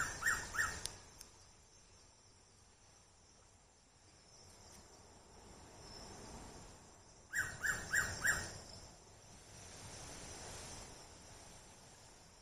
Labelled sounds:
Hooded Pitta (Pitta sordida)
- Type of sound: song